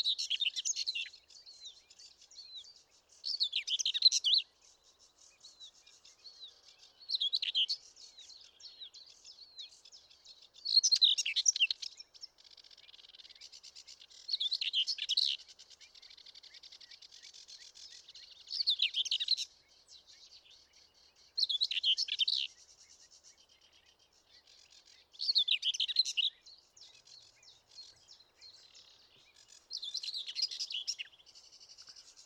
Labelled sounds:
Common Whitethroat (Curruca communis)
- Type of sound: song